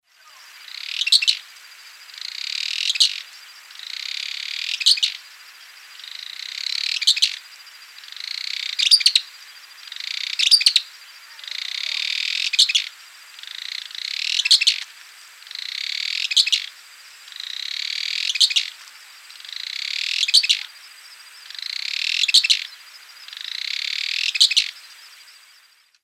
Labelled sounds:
Tawny-crowned Pygmy Tyrant (Euscarthmus meloryphus)
- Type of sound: song
- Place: Los Cueros, Vuelta Obligado, Buenos Aires, Argentina
- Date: 2004-10-02